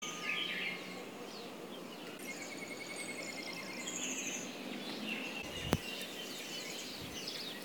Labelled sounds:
Red Fody (Foudia madagascariensis)
- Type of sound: song
- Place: Curepipe, Plaines Wilhems, Mauritius
- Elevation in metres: 600
- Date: 2014-12-09 08:30